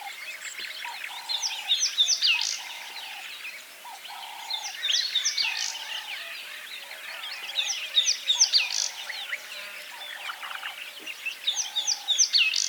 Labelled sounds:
Rattling Cisticola (Cisticola chiniana)
- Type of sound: song